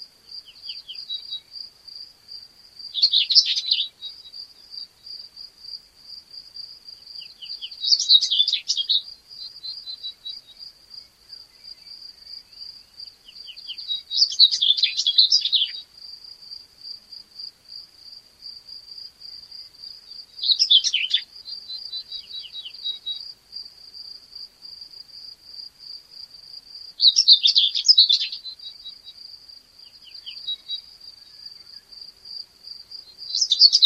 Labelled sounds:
Common Whitethroat (Curruca communis)
- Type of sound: song